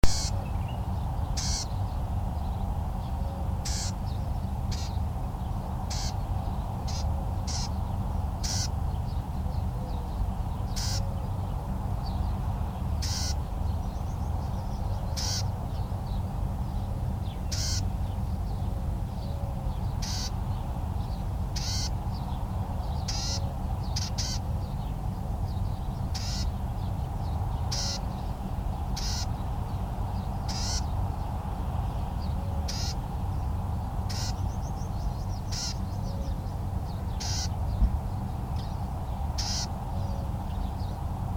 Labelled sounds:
Menetries's Warbler (Curruca mystacea)
- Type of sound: alarm call
- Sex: female
- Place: Al Gharbia, Abu Dhabi, United Arab Emirates
- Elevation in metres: 0
- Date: 2021-03-27 15:00